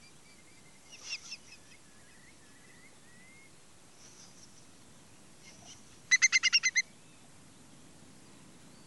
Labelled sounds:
Eurasian Whimbrel (Numenius phaeopus)
- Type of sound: nocturnal flight call
- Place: Coddstown, Wexford, County Wexford, Ireland
- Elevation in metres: 0
- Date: 2022-04-27 00:00